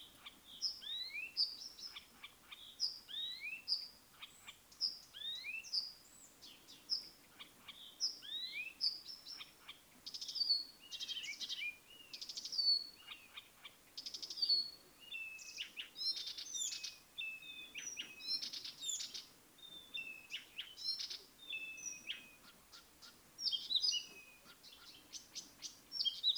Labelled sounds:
Blyth's Reed Warbler (Acrocephalus dumetorum)
- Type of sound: song